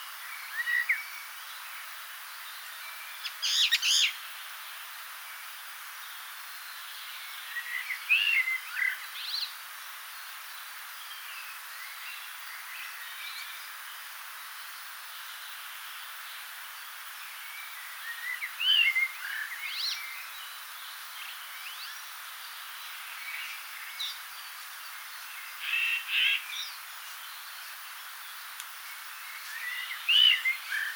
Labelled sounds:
Common Starling (Sturnus vulgaris)